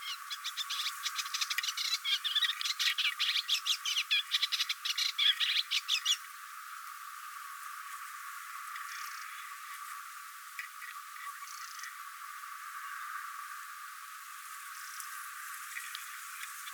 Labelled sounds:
Eastern Olivaceous Warbler (Iduna pallida)
- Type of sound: song